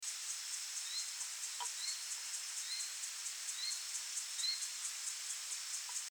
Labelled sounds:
Rufous-thighed Hawk (Accipiter erythronemius)
- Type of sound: call
- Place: Eldorado(2), Misiones, Argentina
- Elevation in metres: 200
- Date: 2007-12-30 9:30
- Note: A perched female by its nest